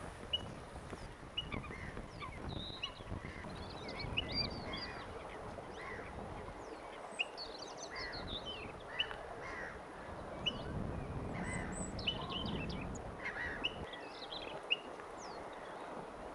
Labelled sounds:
Little Grebe (Tachybaptus ruficollis)
- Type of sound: call
- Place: Spytkowice, pow.wadowicki, woj.małopolskie, Poland
- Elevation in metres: 220
- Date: 2022-03-31 12:00